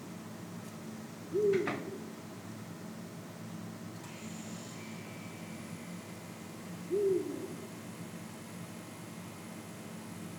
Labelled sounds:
Eurasian Eagle-Owl (Bubo bubo)
- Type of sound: song